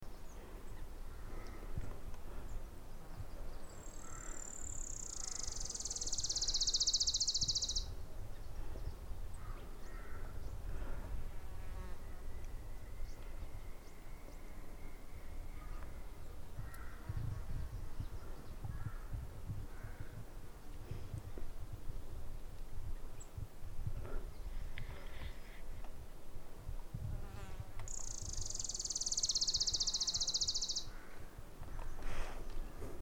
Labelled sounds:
Buff-barred Warbler (Phylloscopus pulcher)
- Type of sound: call
- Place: Green Valley, Chamoli, Uttarakhand, India
- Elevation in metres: 3000
- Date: 2015-04-05 09:00